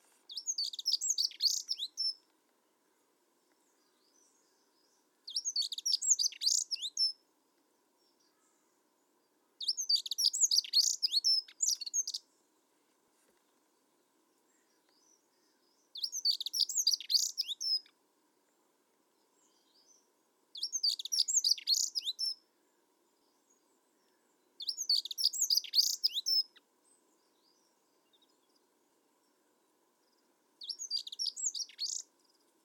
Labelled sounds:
Dunnock (Prunella modularis)
- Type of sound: song
- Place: Hillion, Côtes-d'Armor, Bretagne, France
- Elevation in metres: 0
- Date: 2021-02-24 10:00